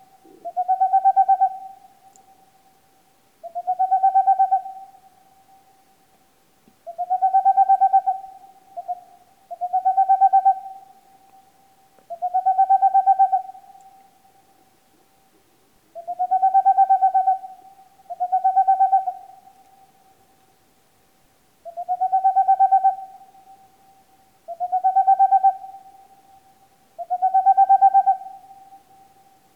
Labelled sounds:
Boreal Owl (Aegolius funereus)
- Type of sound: song